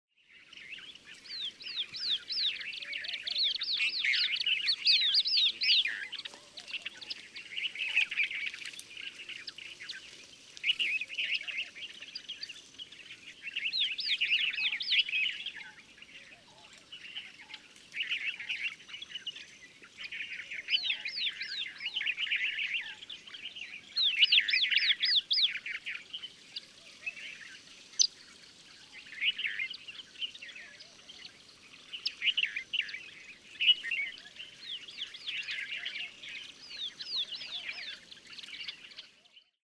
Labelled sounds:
Yellow-eyed Babbler (Chrysomma sinense)
- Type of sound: call
- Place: Keoladeo National Park, Bharatpur, Rajasthan, India
- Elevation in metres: 170
- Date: 2019-02-19 15:00